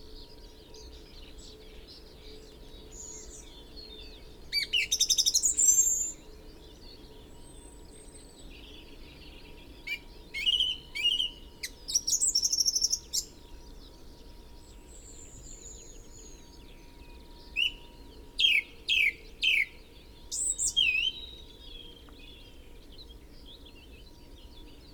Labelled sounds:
Song Thrush (Turdus philomelos)
- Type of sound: song